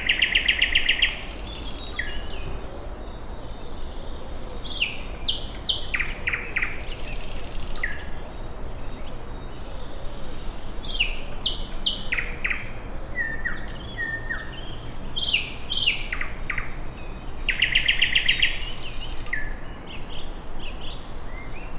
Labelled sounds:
Thrush Nightingale (Luscinia luscinia)
- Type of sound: song